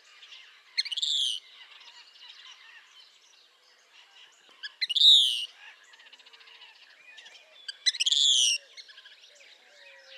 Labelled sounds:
Thick-billed Kingbird (Tyrannus crassirostris)
- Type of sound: call